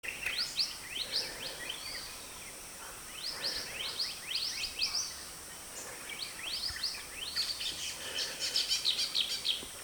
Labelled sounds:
Scarlet Minivet (Pericrocotus speciosus)
- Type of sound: call
- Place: Tatkon, Yamethin, Naypyidaw Union Territory, Myanmar
- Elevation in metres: 440
- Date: 2015-10-26 09:00